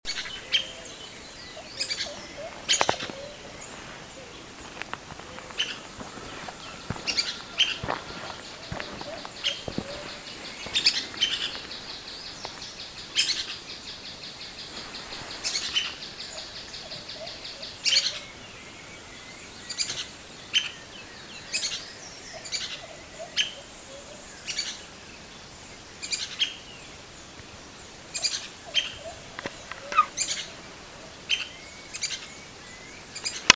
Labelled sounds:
White-spotted Woodpecker (Veniliornis spilogaster)
- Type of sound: call
- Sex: female, male
- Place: Itamonte, Itamonte, Minas Gerais, Brazil
- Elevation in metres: 1800
- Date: 2013-09-16 14:30